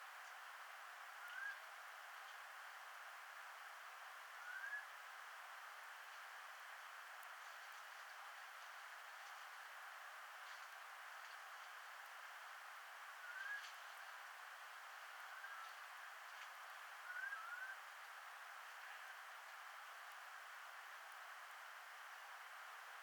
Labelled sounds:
Eurasian Curlew (Numenius arquata)
- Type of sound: nocturnal flight call
- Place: Albussac, Corrèze, Nouvelle-Aquitaine, France
- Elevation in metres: 440
- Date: 2021-03-07 00:09